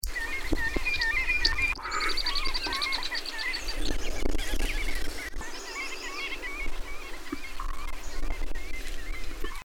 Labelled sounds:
Marbled Godwit (Limosa fedoa)
- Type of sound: call, song
- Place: 3 km south of Fishing Lake, SK, Canada
- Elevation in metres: 3
- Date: 2013-06-25 16:16
- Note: wind noise Recorded on a Marantz PMD661